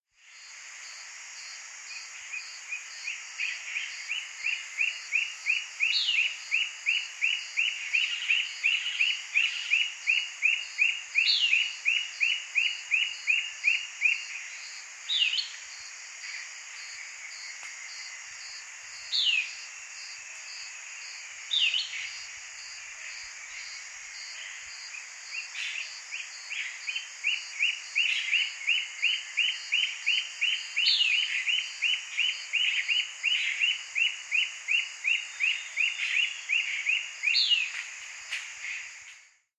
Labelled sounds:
Rufous-capped Nunlet (Nonnula ruficapilla)
- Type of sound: song
- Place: Manu Amazonia Lodge, Cuzco, Peru
- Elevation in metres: 200
- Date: 2009-07-22 08:00
- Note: ID certainty 100%. (Archiv. tape 543 side A track 46 seq. A)